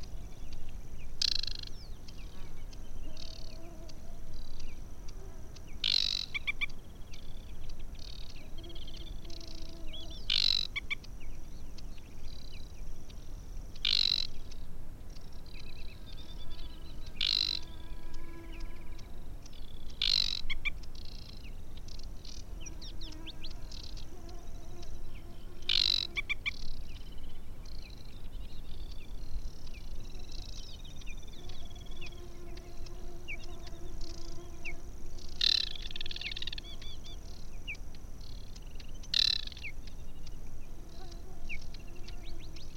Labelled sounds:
Aquatic Warbler (Acrocephalus paludicola)
- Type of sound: song